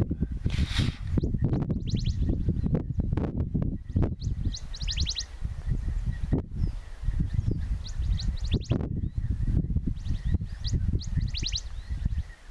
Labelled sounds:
Wailing Cisticola (Cisticola lais)
- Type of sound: call